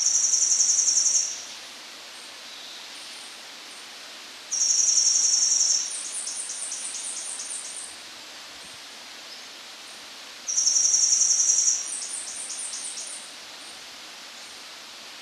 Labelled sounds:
Temminck's Seedeater (Sporophila falcirostris)
- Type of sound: song